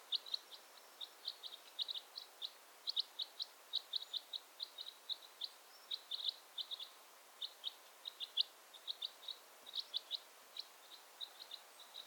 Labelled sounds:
Red Crossbill (Loxia curvirostra)
- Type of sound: flight call
- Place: De Zoom - Kalmthoutse Heide (near Kalmthout), Antwerpen, Vlaanderen, Belgium
- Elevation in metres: 30
- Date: 2019-07-13 00:00